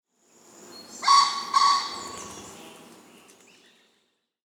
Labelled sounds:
Common Pheasant (Phasianus colchicus)
- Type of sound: song
- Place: Ziarat, Golestan Province, Iran
- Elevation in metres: 1200
- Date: 2022-04-27 09:35